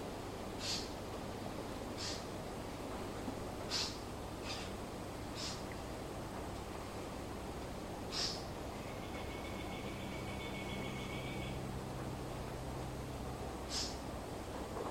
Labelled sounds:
Spectacled Monarch (Symposiachrus trivirgatus)
- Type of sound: call